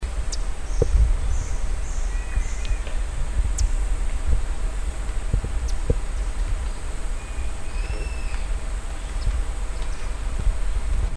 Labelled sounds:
Golden-hooded Tanager (Stilpnia larvata)
- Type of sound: song
- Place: Bahía Solano, Choco, Colombia
- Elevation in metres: 20
- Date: 2012-11-22 08:30